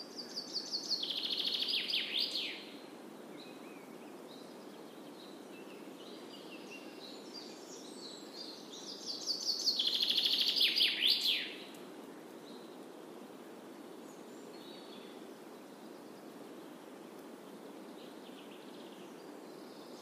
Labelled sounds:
Common Chaffinch (Fringilla coelebs)
- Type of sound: song